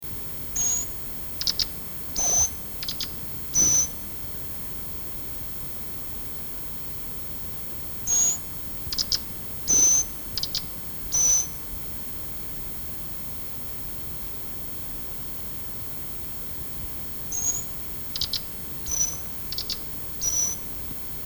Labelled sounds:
Pygmy Cupwing (Pnoepyga pusilla)
- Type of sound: song
- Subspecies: lepida
- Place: Sumatra, Gunung Kerinci, Indonesia
- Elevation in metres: 2000